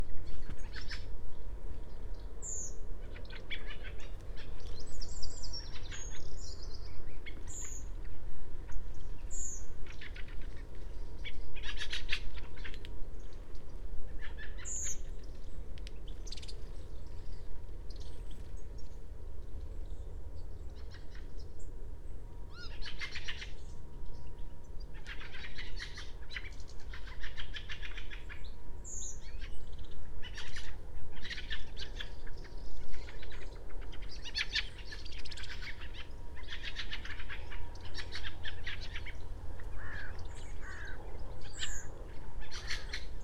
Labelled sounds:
Fieldfare (Turdus pilaris)
- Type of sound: call, flight call
- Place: Ryedale District (near Helperthorpe), North Yorkshire, England, United Kingdom
- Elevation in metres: 90
- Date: 2016-12-11 08:55